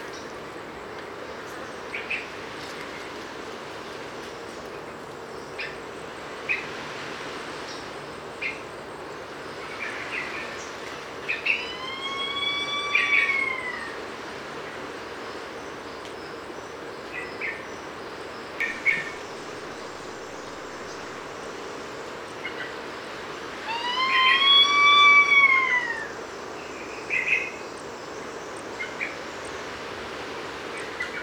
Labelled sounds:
Philippine Megapode (Megapodius cumingii)
- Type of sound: song